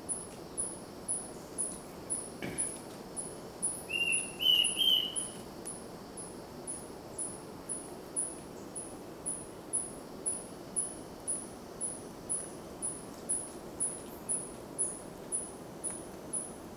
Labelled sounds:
Cundinamarca Antpitta (Grallaria kaestneri)
- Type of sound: song